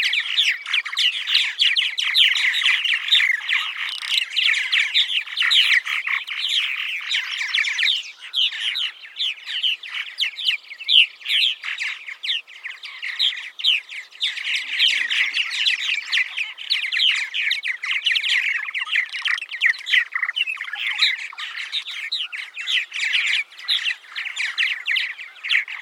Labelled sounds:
Purple Martin (Progne subis)